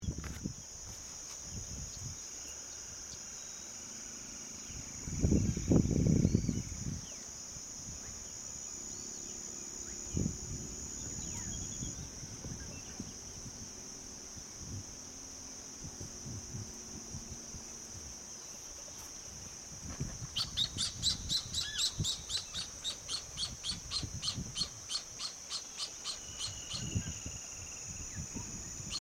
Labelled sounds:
Northern Jacana (Jacana spinosa)
- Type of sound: call
- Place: Parque Arqueológico Los Naranjos, Lago Yojoa, Santa Cruz de Yojoa, Cortés, Honduras
- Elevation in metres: 650
- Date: 2014-02-09 08:30
- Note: Jacana begins to call at 0:20